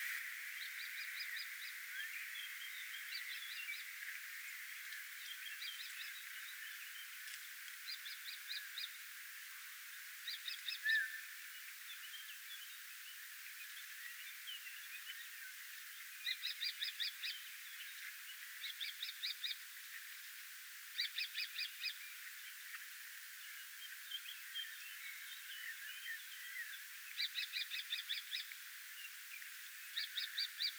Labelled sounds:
Common Kestrel (Falco tinnunculus)
- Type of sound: flight call
- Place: Augsburg, Siebenbrunn, Siebenbrunner Wiese, Germany
- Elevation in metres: 500
- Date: 2016-07-06 20:00